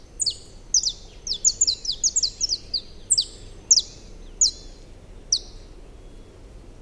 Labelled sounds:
Saffron Finch (Sicalis flaveola)
- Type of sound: song
- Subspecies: pelzelni
- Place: Itaipuaçu, Maricá, Rio de Janeiro, Brazil
- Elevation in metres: 10
- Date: 2021-03-25 08:00